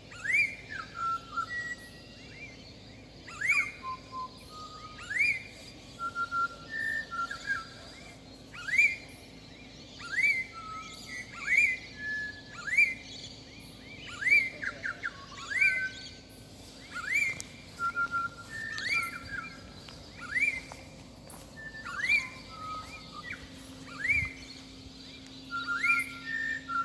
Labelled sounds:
Blue-faced Honeyeater (Entomyzon cyanotis)
- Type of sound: dawn song